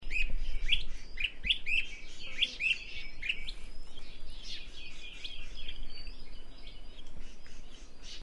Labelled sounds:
Galapagos Flycatcher (Myiarchus magnirostris)
- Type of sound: call
- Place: Camino a Bahia Tortuga, Puerto Ayora, Santa Cruz, Galapagos, Ecuador
- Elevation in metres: 30
- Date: 2011-04-03 07:35